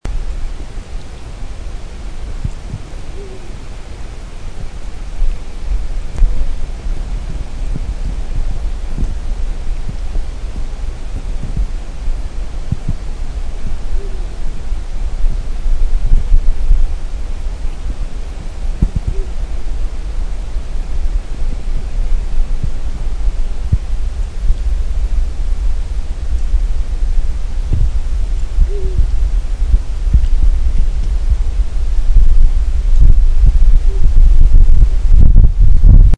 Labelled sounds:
Ural Owl (Strix uralensis)
- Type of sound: song
- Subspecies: nikolskii
- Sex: male
- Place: rayon imeni Poliny Osipenko, Khabarovsk Krai, Russian Federation
- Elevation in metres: 150
- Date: 2012-06-24 04:00